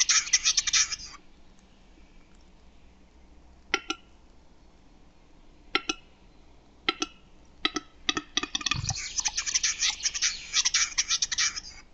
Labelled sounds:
Western Capercaillie (Tetrao urogallus)